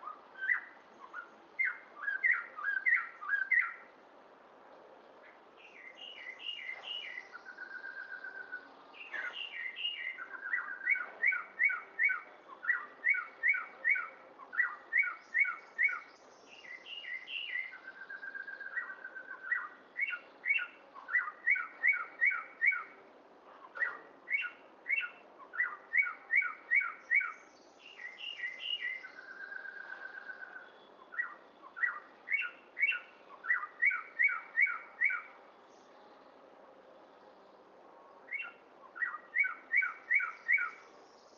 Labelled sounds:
Rüppell's Robin-Chat (Cossypha semirufa)
- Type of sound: song